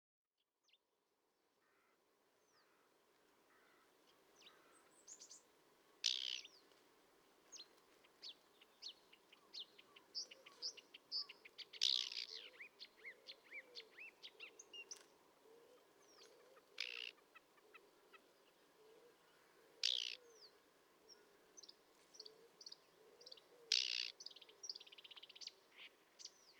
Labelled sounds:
Marsh Warbler (Acrocephalus palustris)
- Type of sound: alarm call
- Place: Årebolet, Tibro, Västergötland, Sweden
- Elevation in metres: 120
- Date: 2016-07-08 05:47
- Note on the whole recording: Another Marsh Warbler singing in the background